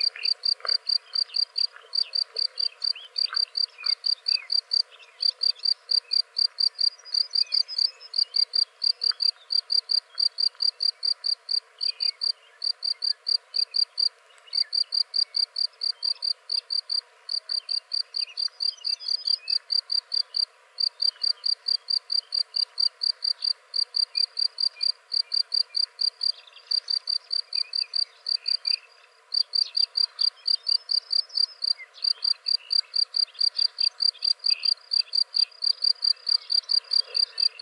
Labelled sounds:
Field Cricket (Gryllus campestris)
- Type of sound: song